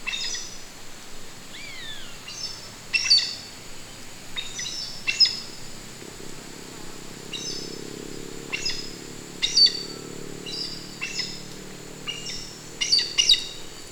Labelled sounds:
Chestnut-eared Aracari (Pteroglossus castanotis)